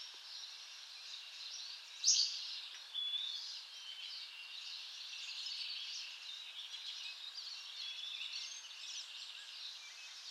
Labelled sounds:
Hammond's Flycatcher (Empidonax hammondii)